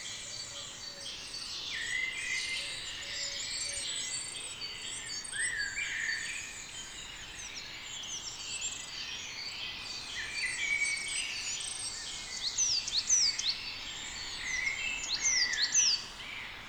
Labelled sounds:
Coal Tit (Periparus ater)